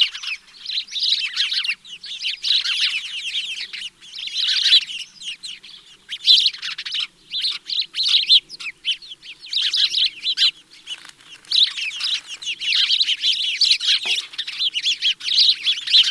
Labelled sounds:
House Sparrow (Passer domesticus)
- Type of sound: song